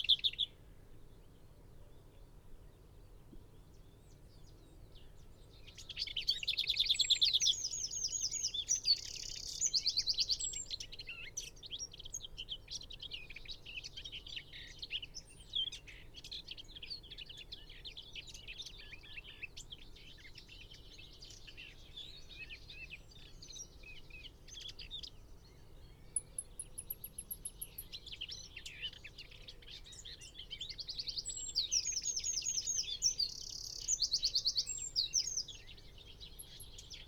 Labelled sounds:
Lesser Whitethroat (Curruca curruca)